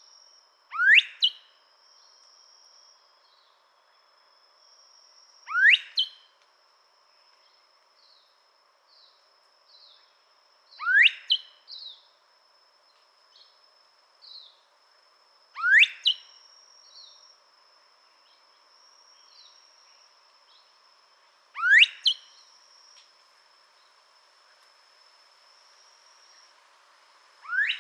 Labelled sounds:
Whistling Fruit Dove (Ptilinopus layardi)
- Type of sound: song